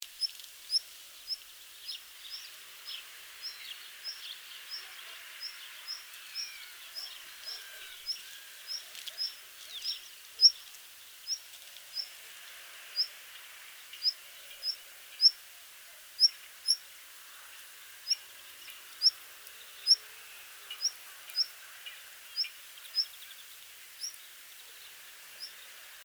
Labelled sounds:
Black Redstart (Phoenicurus ochruros)
- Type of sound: call
- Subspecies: gibraltariensis
- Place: Bronisławka, near Stary Modlin, Poland
- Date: 2010-03-28 11:00